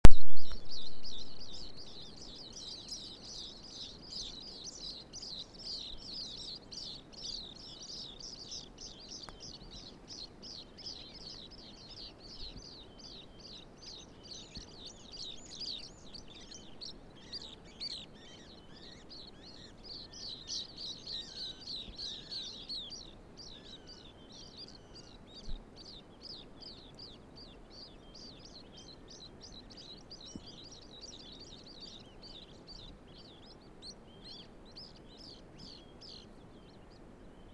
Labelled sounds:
White-collared Swift (Streptoprocne zonaris)
- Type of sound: song
- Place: Chakone, La Paz, BO, Bolivia
- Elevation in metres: 3000
- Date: 2006-10-03 15:20
- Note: track T1170. Habitat: River valley. Weather: Cold, overcast. Perch height: ?m. Distance to observer: 300+m. Id-ed by: Sight. Sex of main vocalizer: ?. Number vocalizing: 100+